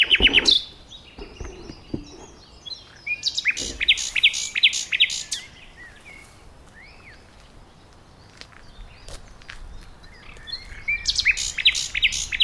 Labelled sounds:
Common Nightingale (Luscinia megarhynchos)
- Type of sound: song
- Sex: male
- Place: Vouillé, Vienne, Nouvelle-Aquitaine, France
- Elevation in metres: 140
- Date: 2017-04-17 09:30
- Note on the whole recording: Regenerating forest plot